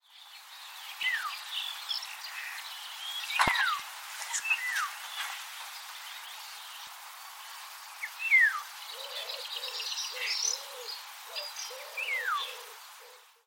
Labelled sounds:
Eurasian Golden Oriole (Oriolus oriolus)
- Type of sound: song
- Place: Össby, Mörbylånga Municipality, Kalmar län, Sweden
- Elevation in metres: 0
- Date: 2023-05-30 05:00
- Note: high-pass filter 800 Hz. 6 db noise reduction. shortened intervals